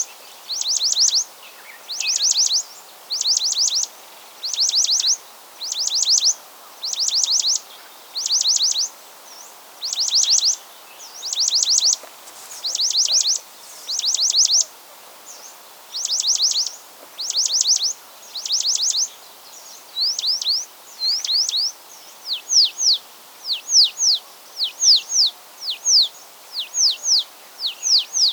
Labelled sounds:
Chinese Penduline Tit (Remiz consobrinus)
- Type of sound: song